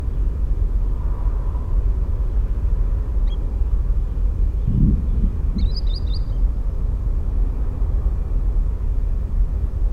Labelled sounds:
Green Sandpiper (Tringa ochropus)
- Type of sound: nocturnal flight call
- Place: Devesa de L'Albufera, Valencia, Spain
- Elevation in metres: 0
- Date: 2022-08-12 06:00